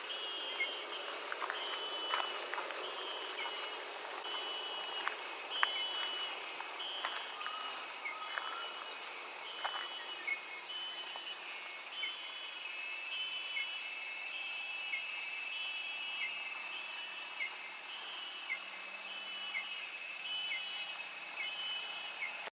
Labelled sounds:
Small-billed Tinamou (Crypturellus parvirostris)
- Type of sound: song